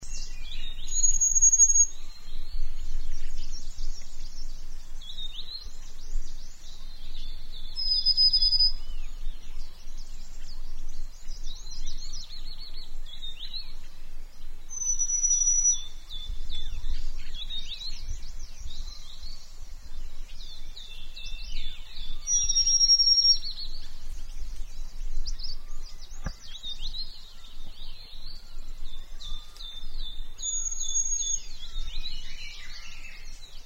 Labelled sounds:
Broad-billed Warbler (Tickellia hodgsoni)
- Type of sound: song
- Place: Mandala Pass, Arunachal Pradesh, India
- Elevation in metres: 2000
- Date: 2011-04-15 07:00